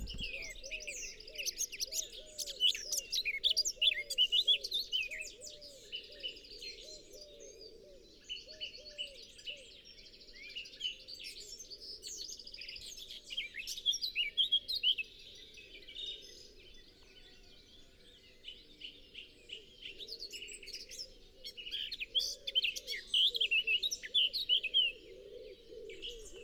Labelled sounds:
Eurasian Blackcap (Sylvia atricapilla)
- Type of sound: song
- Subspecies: atricapilla
- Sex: male
- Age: adult
- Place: Ryedale District (near Helperthorpe), North Yorkshire, England, United Kingdom
- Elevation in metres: 80
- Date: 2020-05-03 05:46